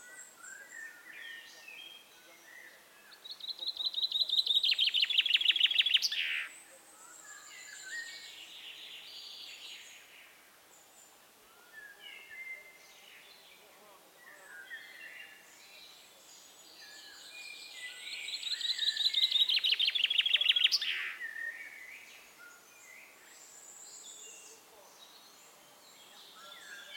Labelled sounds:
Common Chaffinch (Fringilla coelebs)
- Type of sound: song